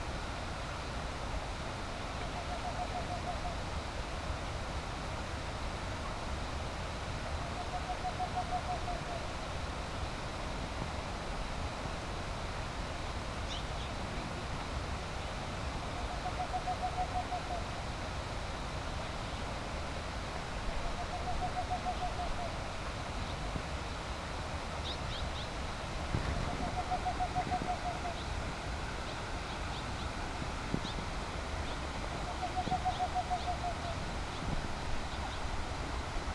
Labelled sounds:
Whiskered Screech Owl (Megascops trichopsis)
- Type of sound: song
- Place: Cave Creek Canyon, Middle Fork, Chiricahua Mountains, Cochise County, Arizona, United States
- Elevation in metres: 1800
- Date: 2018-08-23 05:13